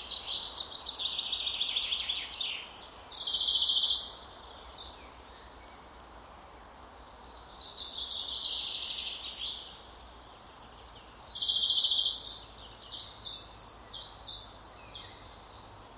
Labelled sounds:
Western Bonelli's Warbler (Phylloscopus bonelli)
- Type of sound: song